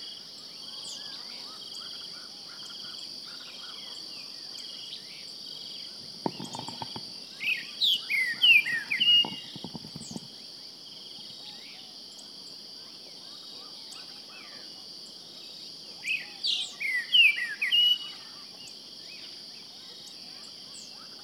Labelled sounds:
Streaked Saltator (Saltator striatipectus)
- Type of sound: song